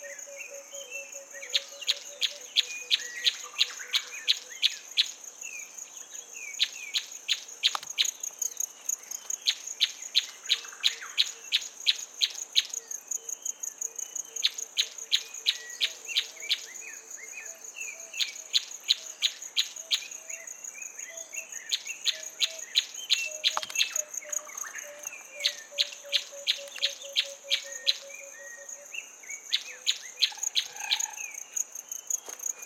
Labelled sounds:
Grey-backed Camaroptera (Camaroptera brevicaudata)
- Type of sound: call